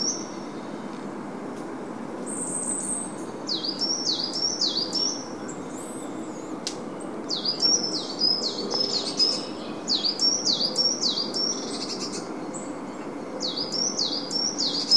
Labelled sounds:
Coal Tit (Periparus ater)
- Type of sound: song